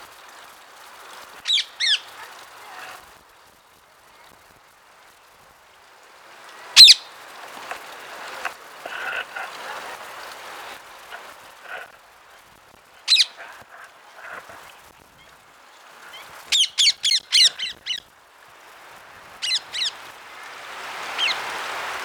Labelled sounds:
Rose-ringed Parakeet (Psittacula krameri)
- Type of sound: call
- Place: HaArava Region (near Eilat), Be'er Sheva, South District, Israel
- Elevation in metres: 10
- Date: 2016-04-15 17:44